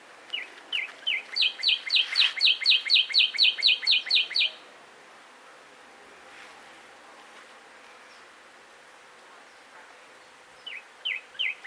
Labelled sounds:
Northern Cardinal (Cardinalis cardinalis)
- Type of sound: song
- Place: Tucson, Pima County, Arizona, United States
- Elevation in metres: 850
- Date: 2019-05-02 16:30